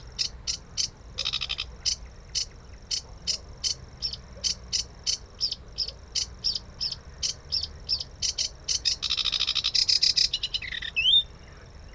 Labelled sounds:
Sedge Warbler (Acrocephalus schoenobaenus)
- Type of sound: song